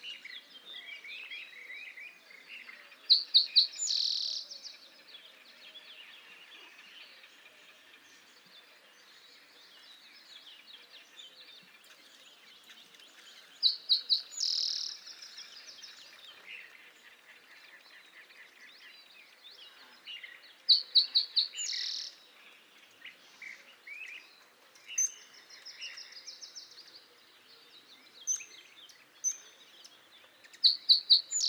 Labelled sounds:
Spotted Towhee (Pipilo maculatus)
- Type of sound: song